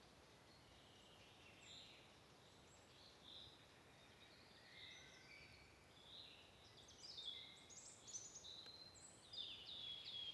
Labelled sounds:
Wood Warbler (Phylloscopus sibilatrix)
- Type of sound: song